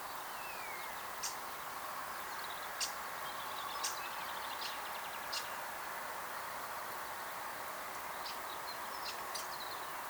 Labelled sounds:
Common Starling (Sturnus vulgaris)